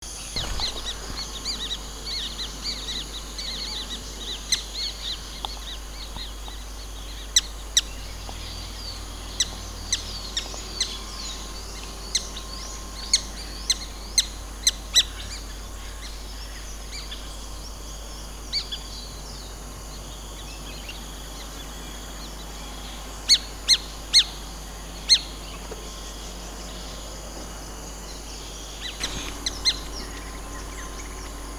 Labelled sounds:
Grey-rumped Treeswift (Hemiprocne longipennis)
- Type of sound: flight call
- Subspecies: harterti
- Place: Banding Dam area, logging road, Perak, Malaysia
- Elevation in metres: 322
- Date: 2010-09-04 10:30
- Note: several birds calling as they went overhead